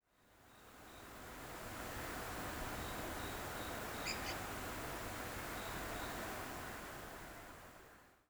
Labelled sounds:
Dusky Thrush (Turdus eunomus)
- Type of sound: call, nocturnal flight call
- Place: Tianlin Community, Shanghai, China
- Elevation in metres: 10
- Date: 2022-11-05 23:07